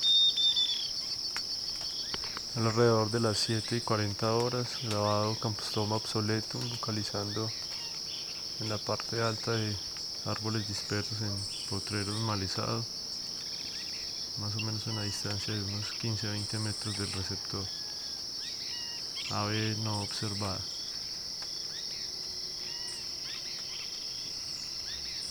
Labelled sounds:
Southern Beardless Tyrannulet (Camptostoma obsoletum)
- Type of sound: song